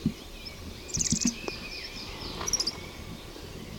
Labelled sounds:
European Serin (Serinus serinus)
- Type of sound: flight call
- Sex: male
- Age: adult
- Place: Arrondissement de Mont-de-Marsan (near Arx), Landes, Nouvelle-Aquitaine, France
- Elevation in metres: 140
- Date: 2022-04-28 10:00